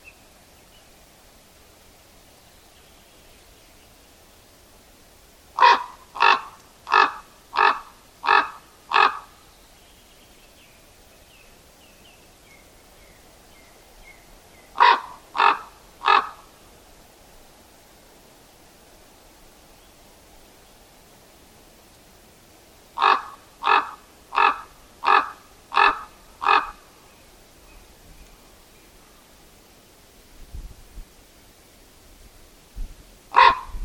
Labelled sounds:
Northern Raven (Corvus corax)
- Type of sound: call